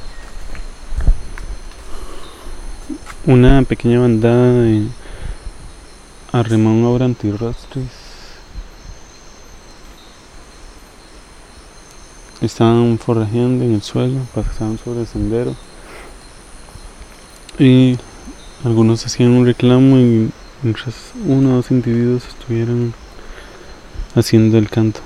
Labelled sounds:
Orange-billed Sparrow (Arremon aurantiirostris)
- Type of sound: song